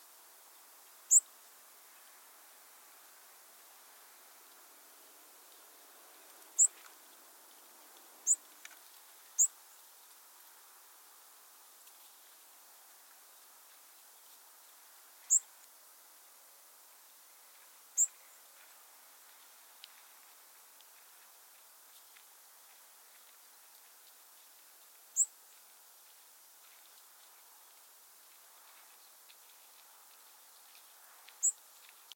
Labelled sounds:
White-crowned Sparrow (Zonotrichia leucophrys)
- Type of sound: call, flight call
- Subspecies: gambelii
- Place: Lafayette, Boulder, Colorado, United States
- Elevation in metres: 1600
- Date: 2017-11-20 07:54
- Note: HY bird